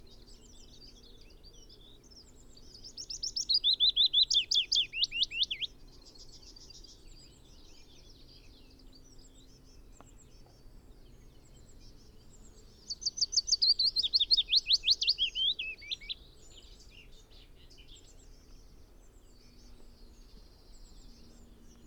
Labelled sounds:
Willow Warbler (Phylloscopus trochilus)
- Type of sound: song, bill snaps
- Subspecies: trochilus
- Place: Ryedale District (near West Lutton), North Yorkshire, England, United Kingdom
- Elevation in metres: 90
- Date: 2022-05-17 07:27